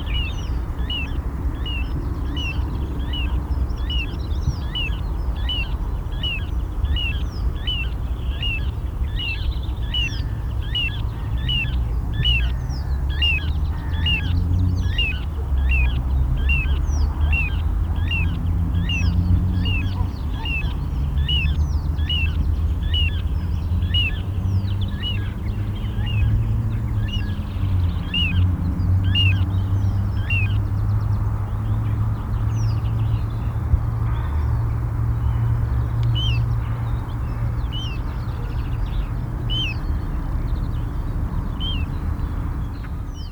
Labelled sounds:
Little Ringed Plover (Charadrius dubius)